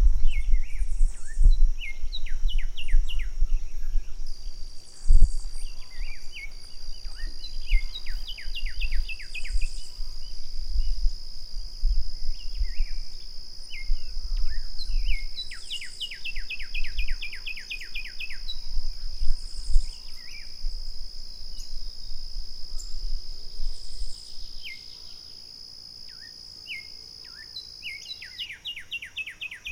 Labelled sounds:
Black-striped Sparrow (Arremonops conirostris)
- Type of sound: song